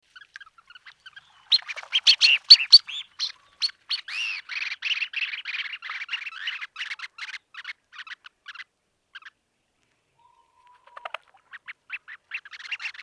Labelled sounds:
Red Phalarope (Phalaropus fulicarius)
- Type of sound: call
- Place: Freshwater Lake, Barrow, North Slope Borough, Alaska, United States
- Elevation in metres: 10
- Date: 2013-06-11 11:30
- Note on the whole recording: natural vocalizations; calls from a trio of birds (two females and a male) interacting on a large tundra pool surrounded by very wet tundra